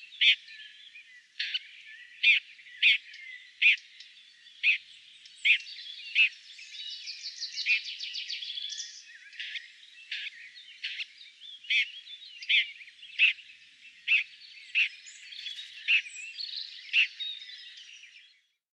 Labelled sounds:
Red-backed Shrike (Lanius collurio)
- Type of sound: song